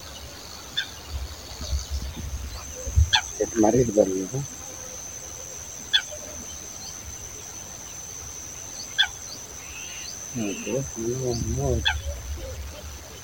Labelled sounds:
Eurasian Coot (Fulica atra)
- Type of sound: call
- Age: adult
- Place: Chennai, Kanchipuram, Tamil Nadu, India
- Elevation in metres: 10
- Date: 2010-04-04 08:00